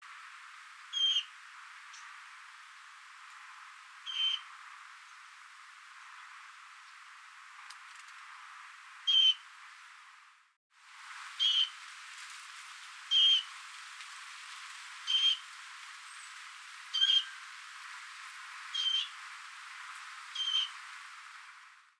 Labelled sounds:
Wood Warbler (Phylloscopus sibilatrix)
- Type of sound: call
- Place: Mława (near Mlawa), Mława County, Masovian Voivodeship, Poland
- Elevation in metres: 140
- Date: 2013-08-08 15:00
- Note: Habitat: young mixed forest on the outskirts of the city